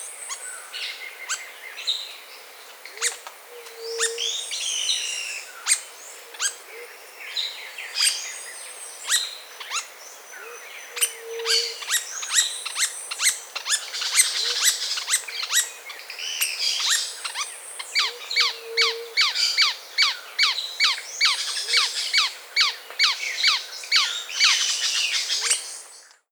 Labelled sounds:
Ochre-bellied Flycatcher (Mionectes oleagineus)
- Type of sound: song
- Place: Mana Dulce, Cundinamarca, Colombia
- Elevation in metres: 380
- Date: 2020-03-24 09:30